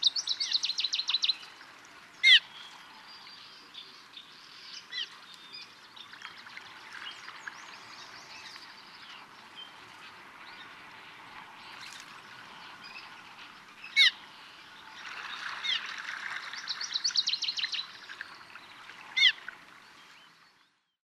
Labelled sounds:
American Cliff Swallow (Petrochelidon pyrrhonota)
- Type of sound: call